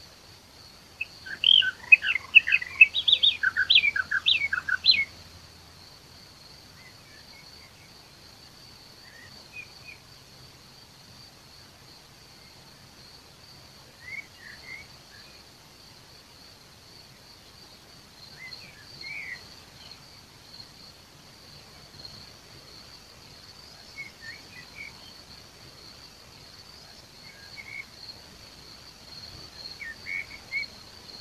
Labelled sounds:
Eastern Orphean Warbler (Curruca crassirostris)
- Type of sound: song